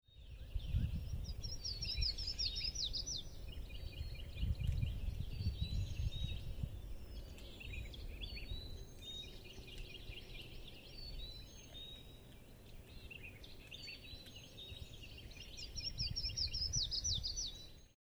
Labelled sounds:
Yellow-throated Warbler (Setophaga dominica)
- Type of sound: song
- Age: adult
- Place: Austin, Travis County, Texas, United States
- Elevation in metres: 160
- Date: 2020-03-21 07:50